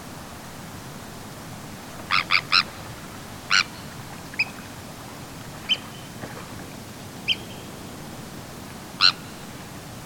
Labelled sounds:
Sandwich Tern (Thalasseus sandvicensis)
- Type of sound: nocturnal flight call
- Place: Ireland (near Ballyvoge), Cork, County Cork, Ireland
- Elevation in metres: 50
- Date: 2021-07-29 03:00